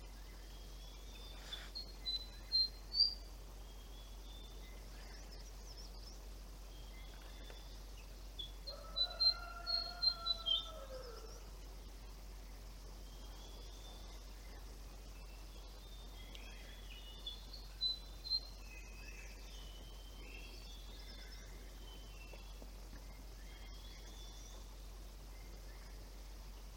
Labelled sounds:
White-throated Fantail (Rhipidura albicollis)